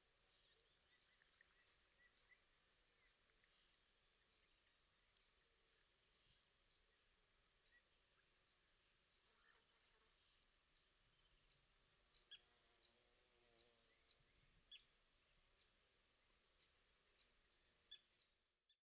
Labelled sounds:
Common Blackbird (Turdus merula)